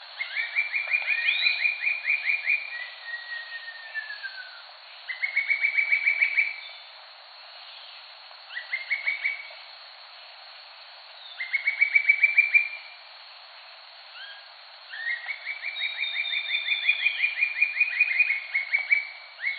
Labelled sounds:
White-eyed Attila (Attila bolivianus)
- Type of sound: song
- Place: Tambopata, Madre de Dios, Peru
- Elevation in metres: 190
- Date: 2017-11-03 09:30